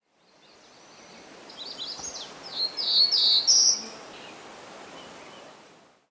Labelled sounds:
Black-throated Blue Warbler (Setophaga caerulescens)
- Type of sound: song
- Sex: male
- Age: adult
- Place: Little Kennebago Lake, Franklin Co., Maine, United States
- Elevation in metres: 550
- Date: 2017-06-09 16:37